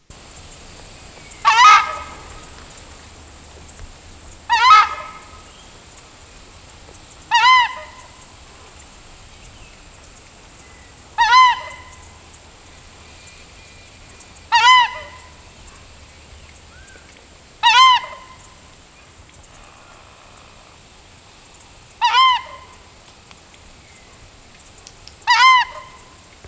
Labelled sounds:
Southern Screamer (Chauna torquata)
- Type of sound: call
- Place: Noel Kempff Mercado National Park, Flor de Oro, Bolivia
- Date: 2002-12-06 10:40
- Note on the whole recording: Perch height 4 m. Distance to mike: 50 m. series of loud calls. Habitat: Evergreen lowland forest, Cocha side: marshy areas fringing ox-bow lakes. Ref: NKM13B70